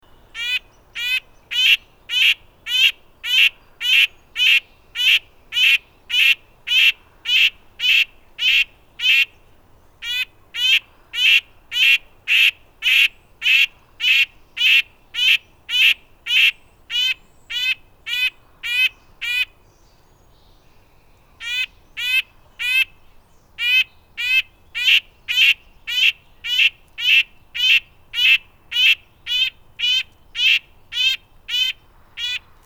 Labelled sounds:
Red-breasted Nuthatch (Sitta canadensis)
- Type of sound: song?
- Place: Samish Island, Skagit Co., Washington, United States
- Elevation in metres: 20
- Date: 2011-04-22 07:20
- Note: agitated song in response to playback; from a dull plumaged bird singing from an exposed perch